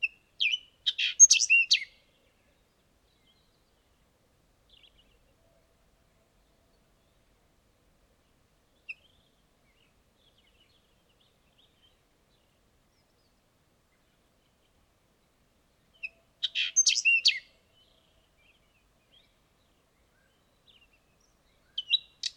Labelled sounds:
Whinchat (Saxicola rubetra)
- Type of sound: song